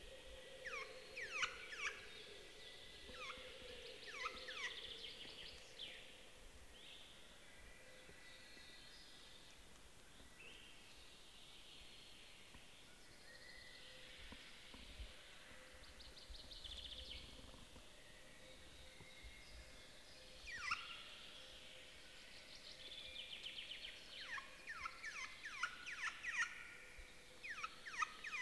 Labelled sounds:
Spotted Nutcracker (Nucifraga caryocatactes)
- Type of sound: call, flight call, song
- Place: Augustów Forest, Poland
- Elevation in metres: 140
- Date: 2016-05-01 09:00